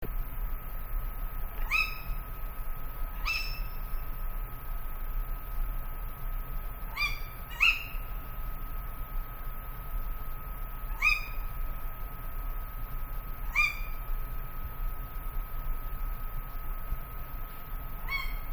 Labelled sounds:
Tawny Owl (Strix aluco)
- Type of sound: begging call, call
- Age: juvenile
- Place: Arudy, Pyrénées-Atlantiques, Nouvelle-Aquitaine, France
- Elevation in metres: 400
- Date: 2019-08-08 00:30